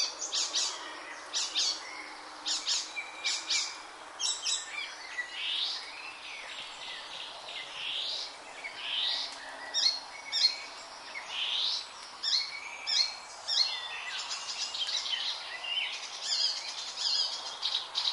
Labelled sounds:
Icterine Warbler (Hippolais icterina)
- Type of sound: song